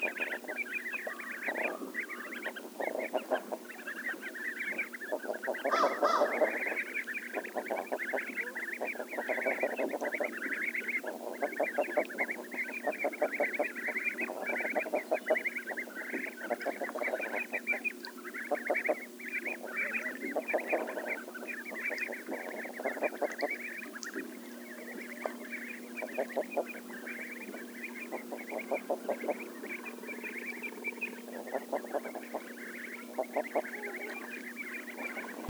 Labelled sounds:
Common Eider (Somateria mollissima)
- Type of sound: call